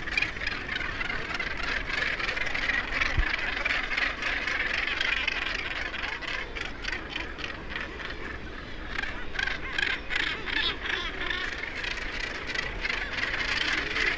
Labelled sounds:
Northern Gannet (Morus bassanus)